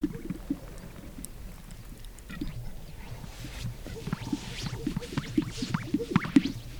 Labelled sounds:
Sage Grouse (Centrocercus urophasianus)
- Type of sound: song
- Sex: male
- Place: Grouse lek, Jackson County, Colorado, United States
- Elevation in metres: 2600
- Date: 2017-04-30 5:10
- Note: At the lek